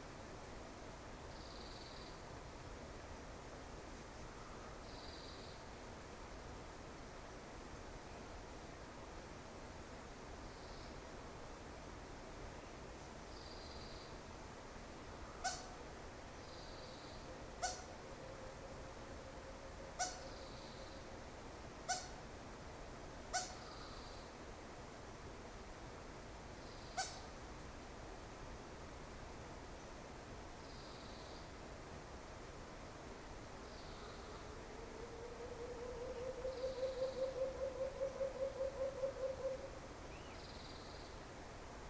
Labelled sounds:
Chestnut-throated Huet-huet (Pteroptochos castaneus)